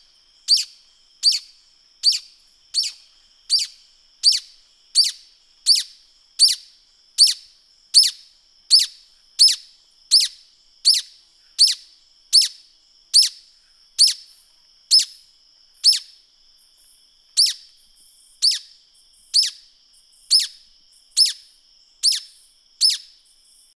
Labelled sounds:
Golden-crowned Flycatcher (Myiodynastes chrysocephalus)
- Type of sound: call